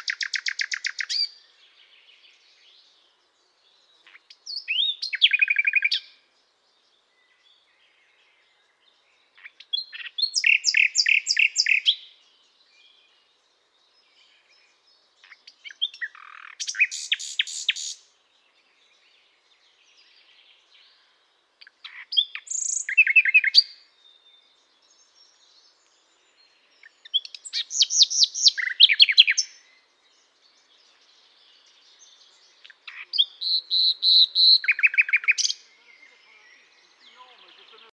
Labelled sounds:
Common Nightingale (Luscinia megarhynchos)
- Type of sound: song